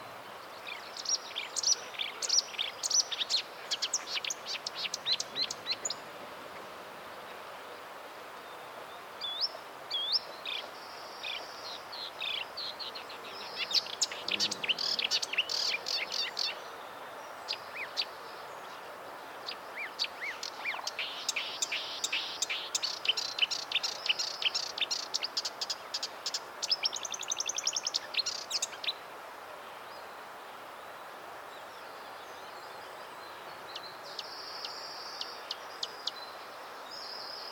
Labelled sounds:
Marsh Warbler (Acrocephalus palustris)
- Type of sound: song